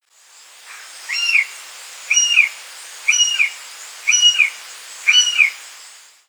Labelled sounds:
Northern Goshawk (Accipiter gentilis)
- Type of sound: call
- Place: Levanger, Nord-Trøndelag, Norway
- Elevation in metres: 60
- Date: 2015-03-14 13:00